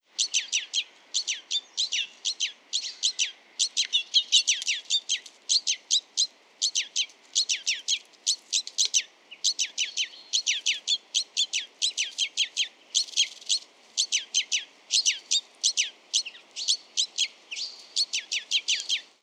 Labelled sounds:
Parrot Crossbill (Loxia pytyopsittacus)
- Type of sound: call
- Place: Kåddis, Umeå, Västerbottens län, Sweden
- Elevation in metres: 60
- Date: 2021-08-27 09:00
- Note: Flock of six birds feeding in Scots pine